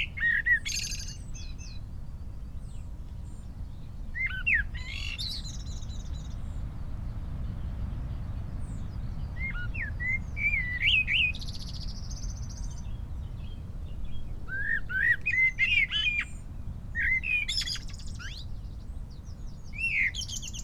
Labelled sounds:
Common Blackbird (Turdus merula)
- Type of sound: song